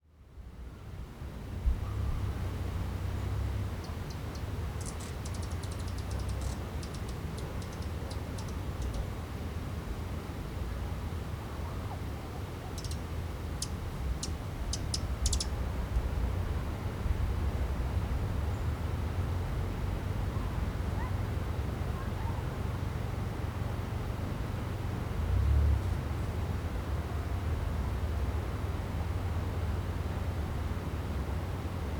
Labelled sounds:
White-eared Hummingbird (Basilinna leucotis)
- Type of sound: flight call, song
- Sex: male
- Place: Magdalena Contreras (near Ciudad de México), Distrito Federal, Mexico
- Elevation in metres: 3300
- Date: 2016-10-02 14:30
- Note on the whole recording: shotgun audiotechnica and tascam recorder dr40